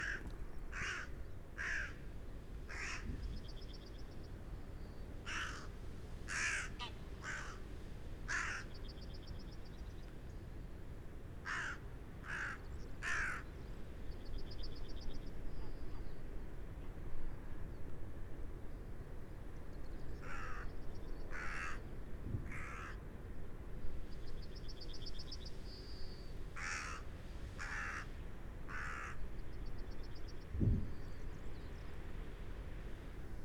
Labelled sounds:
Carrion Crow (Corvus corone)
- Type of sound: call, flight call
- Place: Ryedale District (near West Lutton), North Yorkshire, England, United Kingdom
- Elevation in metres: 90
- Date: 2017-03-31 09:01